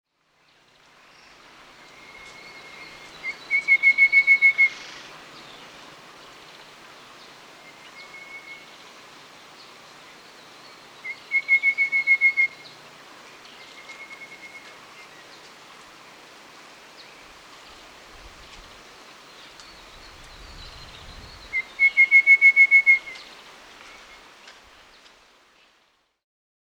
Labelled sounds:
Buff-chested Babbler (Cyanoderma ambiguum)
- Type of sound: song
- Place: Ta Nung Valley, Vietnam
- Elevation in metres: 1400